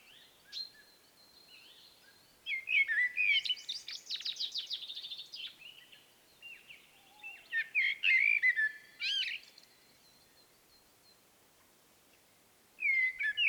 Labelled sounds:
Common Blackbird (Turdus merula)
- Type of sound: song